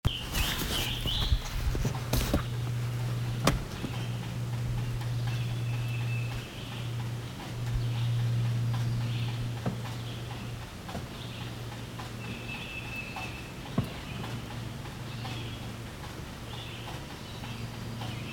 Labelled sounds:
Scarlet Tanager (Piranga olivacea)
- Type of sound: song
- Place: Appalachian Cove, Travelers Rest, Greenville County, South Carolina, United States
- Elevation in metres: 550
- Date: 2018-05-13 08:30
- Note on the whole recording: I think this is a Vireo, but the multiple elements in each phrase and the fact that they end on an up-slur is confusing to me. Any help would be appreciated. Gary